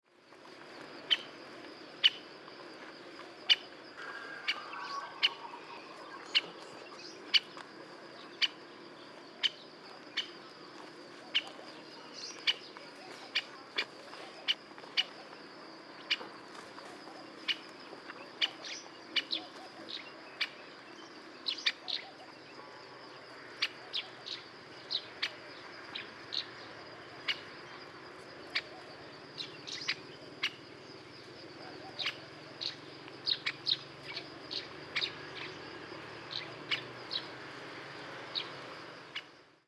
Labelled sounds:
Sind Woodpecker (Dendrocopos assimilis)
- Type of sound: call
- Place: Minab, Hormozgan Province, Iran
- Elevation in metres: 40
- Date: 2017-04-10 17:46